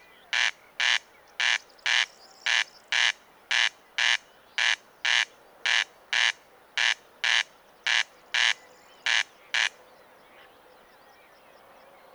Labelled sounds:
Corn Crake (Crex crex)
- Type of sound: song
- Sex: male
- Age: adult
- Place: Juvigny, Marne, Grand Est, France
- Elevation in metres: 80
- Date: 2020-06-20 22:00